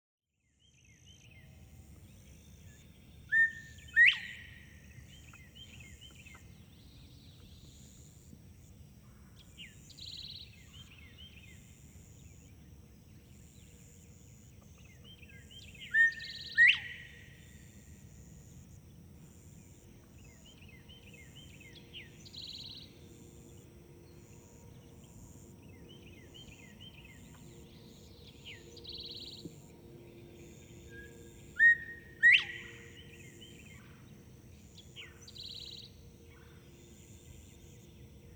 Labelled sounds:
Northern Bobwhite (Colinus virginianus)
- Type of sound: song
- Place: Three Lakes WMA, Kenansville, Osceola, Florida, United States
- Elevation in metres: 20
- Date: 2013-06-08 06:35
- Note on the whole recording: Bird not seen, no playback